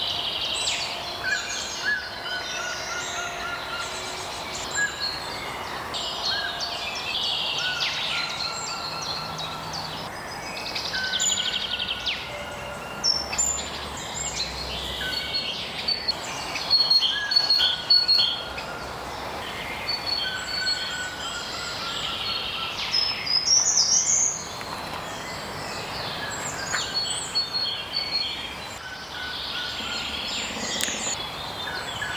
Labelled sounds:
Grey-headed Woodpecker (Picus canus)
- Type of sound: song
- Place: Poznań, Poznań, Wielkopolskie, Poland
- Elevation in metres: 90
- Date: 2020-05-30 05:30
- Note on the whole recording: Remnants of an old park with old trees. Long intervals between calls shortened